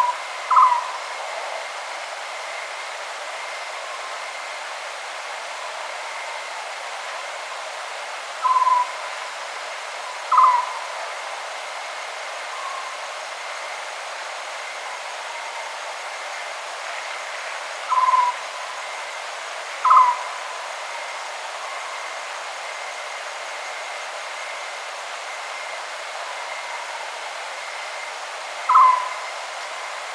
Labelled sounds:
African Scops Owl (Otus senegalensis)
- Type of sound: song